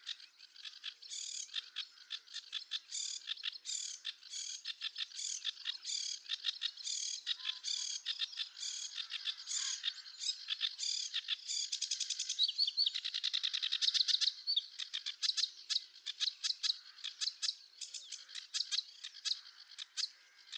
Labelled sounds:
Sedge Warbler (Acrocephalus schoenobaenus)
- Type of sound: song